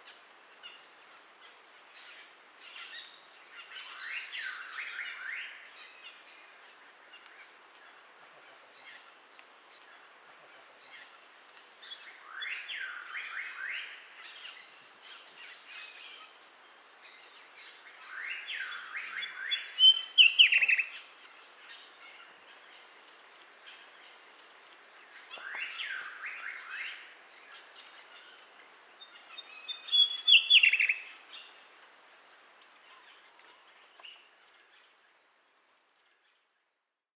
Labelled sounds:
Grey-bellied Tesia (Tesia cyaniventer)
- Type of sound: song